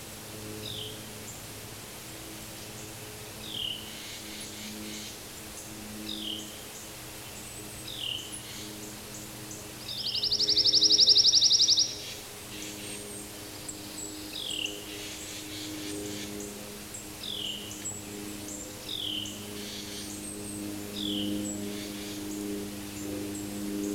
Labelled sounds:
Pine Warbler (Setophaga pinus)
- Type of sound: song